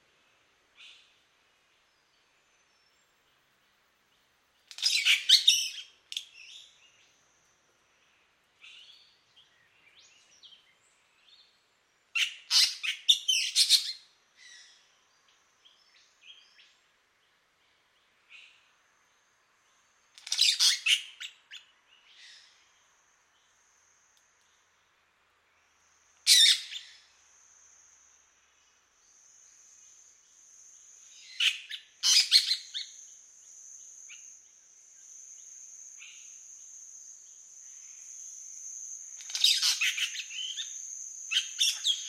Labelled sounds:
Tooth-billed Bowerbird (Scenopoeetes dentirostris)
- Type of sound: song